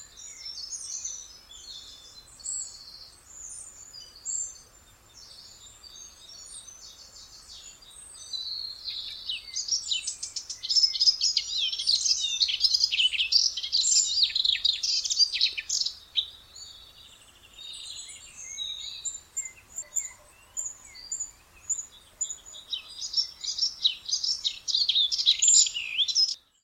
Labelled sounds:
Melodious Warbler (Hippolais polyglotta)
- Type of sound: song